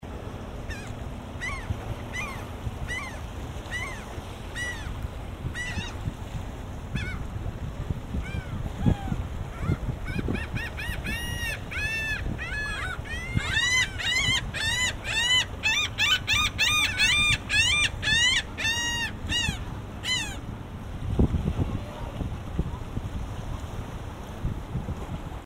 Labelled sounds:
Laughing Gull (Leucophaeus atricilla)
- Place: Dauphin Island, Mobile County, Alabama, United States
- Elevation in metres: 0
- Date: 2021-02-28 16:42
- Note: Recorded with Zoom H1N and Roland CS-10EM Binaural Microphones. Many Laughing Gulls on jetty rocks. Surf and boats in background